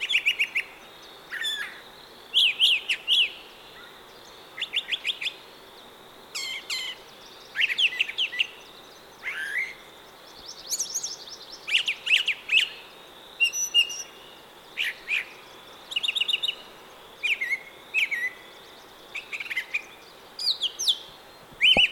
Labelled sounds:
Brown Thrasher (Toxostoma rufum)
- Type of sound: song